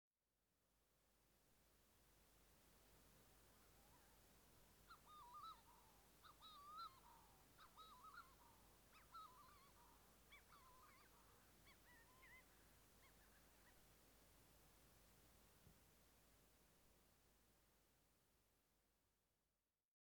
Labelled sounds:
Manx Shearwater (Puffinus puffinus)
- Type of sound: nocturnal flight call
- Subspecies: puffinus
- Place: Rùm, Highland Council, Scotland, United Kingdom
- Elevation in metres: 10
- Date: 2022-08-30 22:48